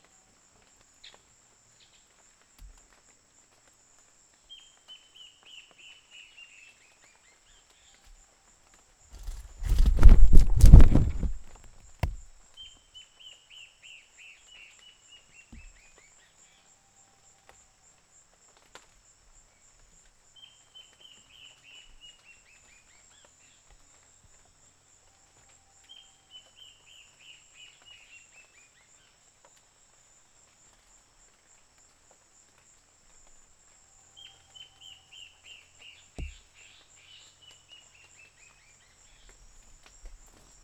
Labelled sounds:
Peruvian Warbling Antbird (Hypocnemis peruviana)
- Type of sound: ? song